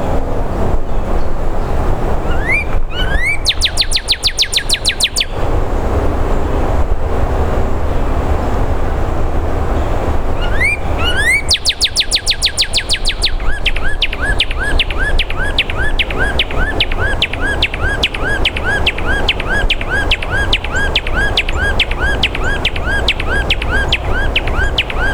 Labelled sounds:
Northern Cardinal (Cardinalis cardinalis)